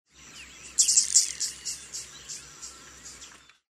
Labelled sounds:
Yellow-crowned Bishop (Euplectes afer)
- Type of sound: call
- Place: Nylsvley Nature Reserve, Limpopo, South Africa
- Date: 2013-02-03 07:00